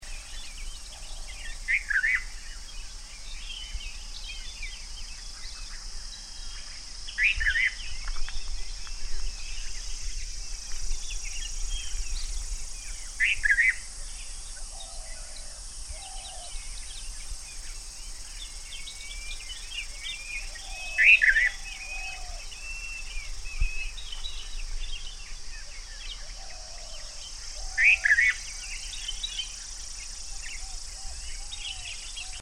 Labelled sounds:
Red-vented Bulbul (Pycnonotus cafer)
- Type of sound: call
- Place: Pale-Velsao, Goa, India
- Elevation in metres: 10
- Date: 2020-05-04 07:30